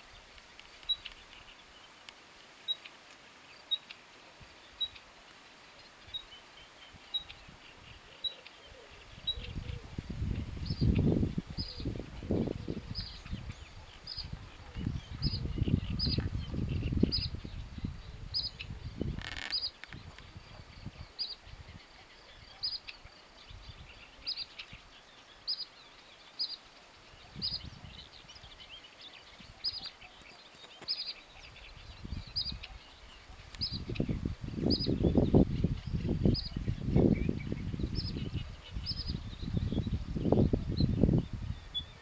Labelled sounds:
Bluethroat (Luscinia svecica)